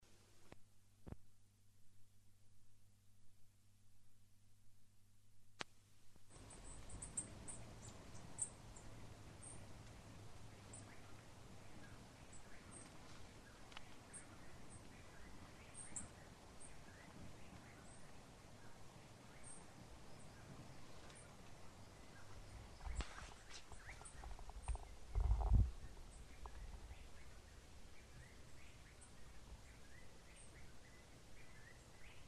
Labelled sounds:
White-browed Hemispingus (Kleinothraupis auricularis)
- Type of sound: call, song
- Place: Reserva Tapichalaca, Valladolid, Zamora-Chinchipe, Ecuador
- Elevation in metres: 2500
- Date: 2005-12-19 07:00